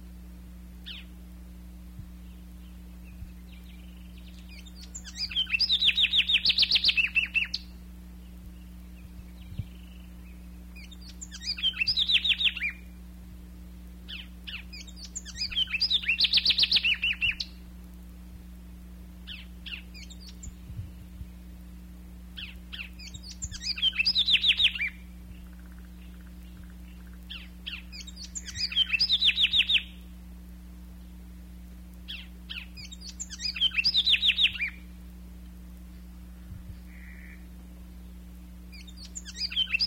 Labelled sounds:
House Wren (Troglodytes aedon)
- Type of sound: song